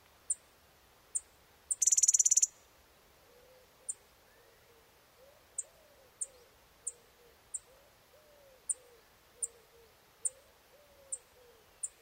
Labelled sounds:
Cirl Bunting (Emberiza cirlus)